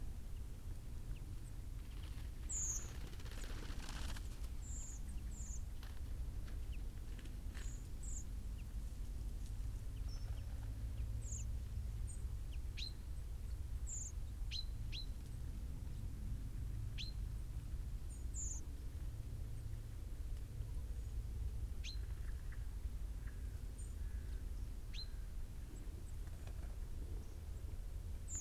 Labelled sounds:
Redwing (Turdus iliacus)
- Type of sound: flight call
- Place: Ryedale District (near Helperthorpe), North Yorkshire, England, United Kingdom
- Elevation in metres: 80
- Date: 2012-10-21 09:34